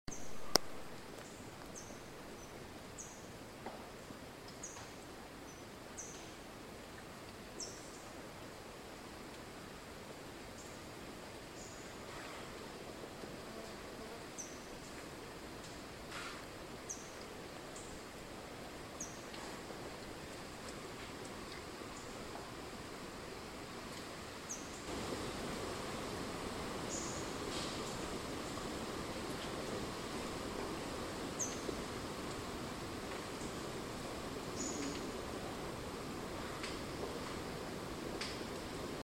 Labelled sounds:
Little Kingfisher (Ceyx pusillus)
- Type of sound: call
- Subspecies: bougainvillei
- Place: Isaisao Resort near Suavanao, Isabel Province, Solomon Islands
- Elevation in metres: 40
- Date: 2014-09-17 13:00
- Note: Sat on the mangrove pneumatophores, calling quietly, mono recording only for most of it. Very high pitched as usual